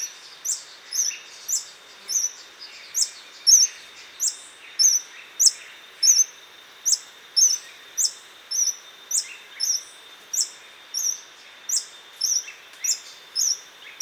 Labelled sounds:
Scale-throated Hermit (Phaethornis eurynome)
- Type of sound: song